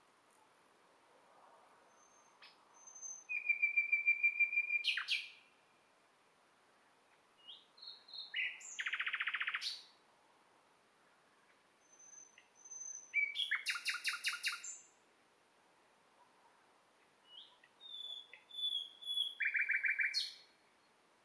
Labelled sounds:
Common Nightingale (Luscinia megarhynchos)
- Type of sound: song
- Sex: male
- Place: Dalewo, Powiat stargardzki, Zachodniopomorskie, Poland
- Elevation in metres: 50
- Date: 2020-06-08 23:30